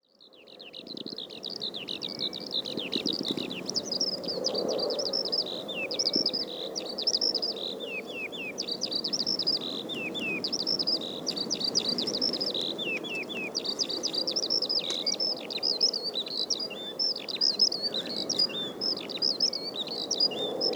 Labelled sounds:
Eurasian Skylark (Alauda arvensis)
- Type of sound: song
- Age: adult
- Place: Daviaud - Lim003, France
- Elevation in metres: 0
- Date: 2023-04-18 15:55